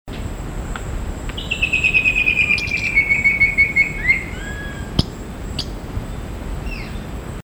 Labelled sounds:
Elegant Woodcreeper (Xiphorhynchus elegans)
- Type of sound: song
- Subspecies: ornatus
- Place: Sucumbíos: Garzacocha, Ecuador
- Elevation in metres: 190
- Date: 2007-10-06